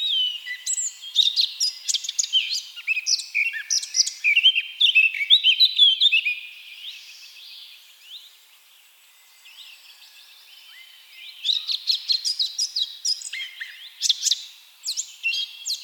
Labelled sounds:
Eurasian Blackcap (Sylvia atricapilla)